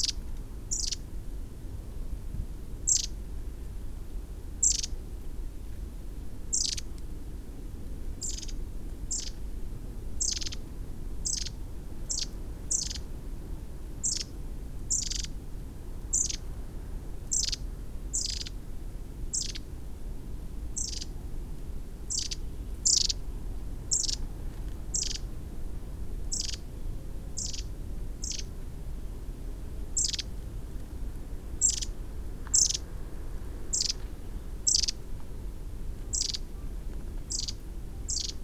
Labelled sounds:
Long-tailed Tit (Aegithalos caudatus)
- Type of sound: call